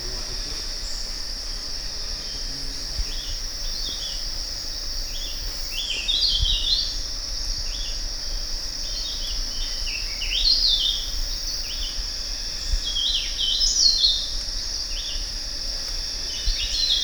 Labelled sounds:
Sulawesi Leaf Warbler (Phylloscopus nesophilus)
- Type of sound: song
- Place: Kokolomboi village, Peleng, Indonesia
- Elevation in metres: 1000
- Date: 2013-11-29 10:00